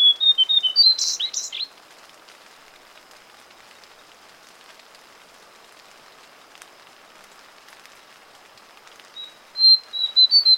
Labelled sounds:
Lesser Shortwing (Brachypteryx leucophris)
- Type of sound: song